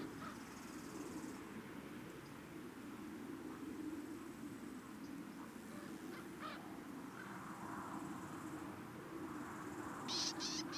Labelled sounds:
Red-backed Shrike (Lanius collurio)